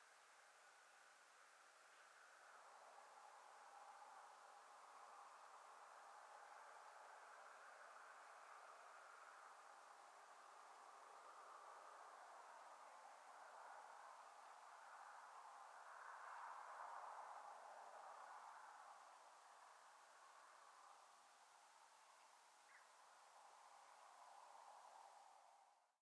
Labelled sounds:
Little Bittern (Ixobrychus minutus)
- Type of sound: nocturnal flight call